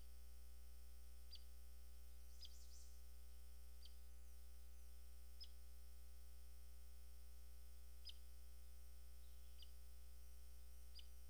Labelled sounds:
Hairy Woodpecker (Leuconotopicus villosus)